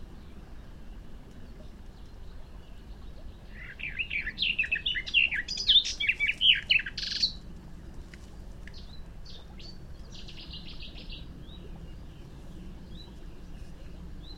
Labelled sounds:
Garden Warbler (Sylvia borin)
- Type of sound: song